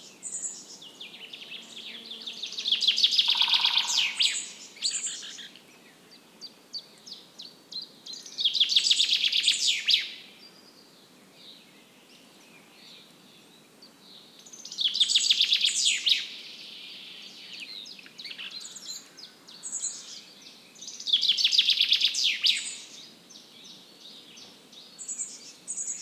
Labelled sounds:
Common Chaffinch (Fringilla coelebs)
- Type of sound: song